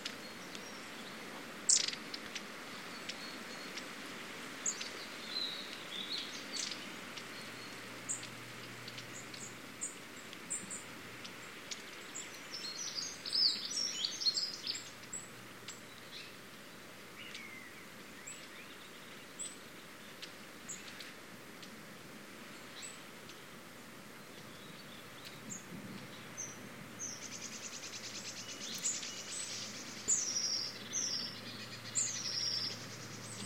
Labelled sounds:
Long-tailed Tit (Aegithalos caudatus)